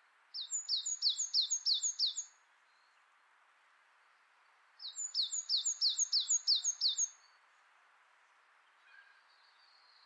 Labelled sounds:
Coal Tit (Periparus ater)
- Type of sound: song